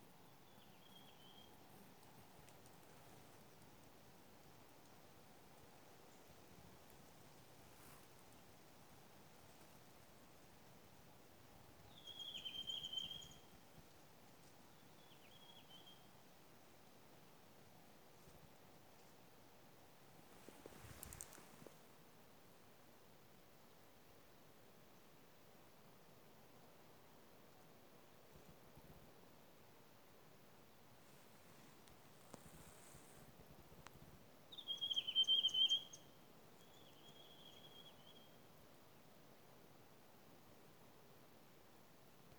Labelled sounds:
Rufous Sibia (Heterophasia capistrata)
- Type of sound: song